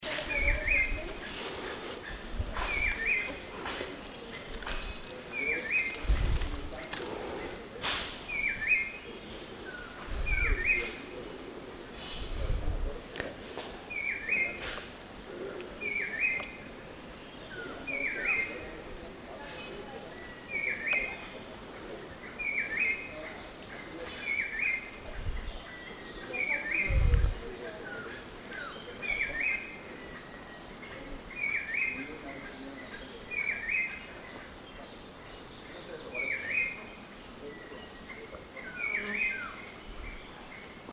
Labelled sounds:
White-breasted Wood Wren (Henicorhina leucosticta)
- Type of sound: song
- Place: Montaña La Estrechura o Crudeza, Guata, Olancho, Honduras
- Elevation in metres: 1400
- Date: 2013-05-04 06:00